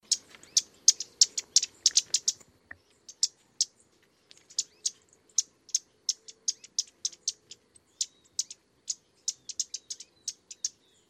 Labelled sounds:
Black-crested Warbler (Myiothlypis nigrocristata)
- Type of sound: call
- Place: Reserva Yunguilla, Azuay, Ecuador
- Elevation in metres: 1800
- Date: 2015-07-25 09:00